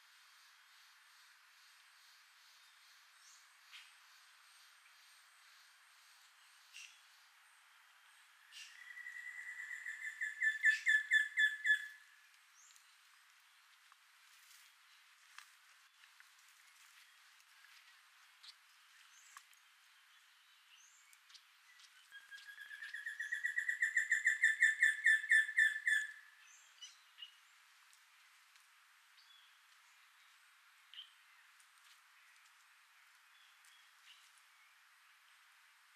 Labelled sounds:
Buff-throated Woodcreeper (Xiphorhynchus guttatus)